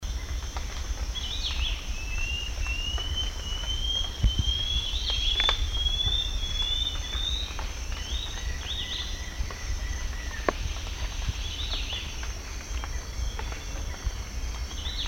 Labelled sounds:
Common Scale-backed Antbird (Willisornis poecilinotus)
- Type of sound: song
- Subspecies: lepidonota
- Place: Orellana: 'Maxus' road km 37 (27 km SSE Pompeya), Ecuador
- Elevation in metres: 250
- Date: 1994-07-21